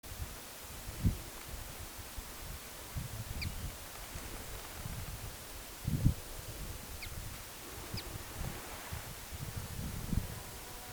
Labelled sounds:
Twite (Linaria flavirostris)
- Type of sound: flight call
- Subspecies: kirghizorum
- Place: Yrgyz District, Aktobe, Kazakhstan
- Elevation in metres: 120
- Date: 2014-05-17 08:00